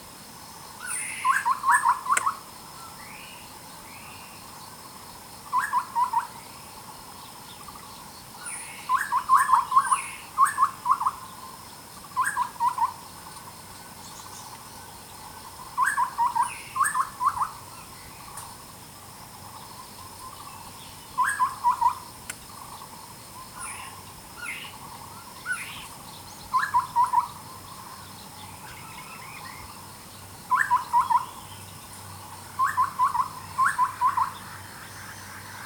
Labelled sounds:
Taiwan Scimitar Babbler (Pomatorhinus musicus)
- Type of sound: song
- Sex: female, male
- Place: Dulan Mountain Trailhead, 台東縣, Taiwan
- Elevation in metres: 550
- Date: 2022-03-18 06:30